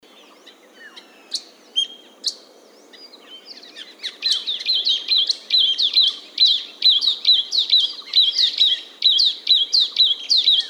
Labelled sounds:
Hill Prinia (Prinia superciliaris)
- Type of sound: call
- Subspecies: klossi
- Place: east of Ho Tuyen Lam Lake, Dalat Plateau, Lam Ha District, Lâm Đồng, Vietnam
- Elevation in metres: 1500
- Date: 2014-03-09 07:08